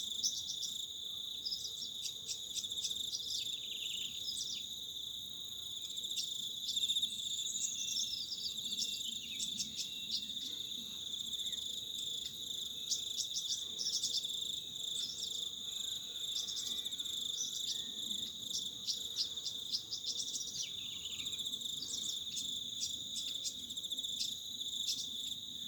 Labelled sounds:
Tawny Grassbird (Cincloramphus timoriensis)
- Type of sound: song